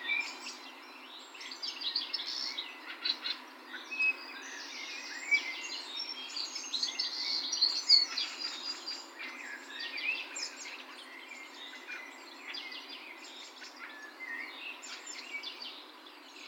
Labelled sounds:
European Goldfinch (Carduelis carduelis)